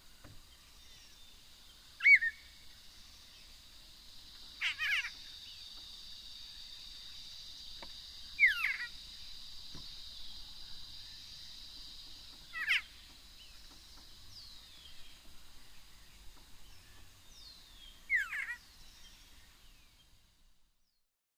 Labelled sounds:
Chestnut-winged Starling (Onychognathus fulgidus)
- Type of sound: call